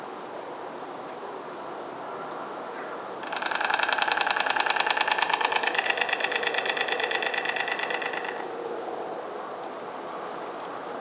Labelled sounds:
White Stork (Ciconia ciconia)
- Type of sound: bill clapping
- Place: Ida Gerhard, Netherlands
- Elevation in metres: 10
- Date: 2020-09-08 03:17